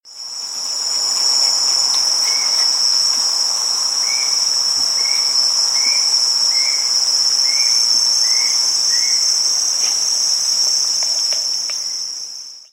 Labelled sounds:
White-fronted Manakin (Lepidothrix serena)
- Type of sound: song
- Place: Roura, Montagne des Chevaux, French Guiana
- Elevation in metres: 110
- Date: 2019-07-28 18:30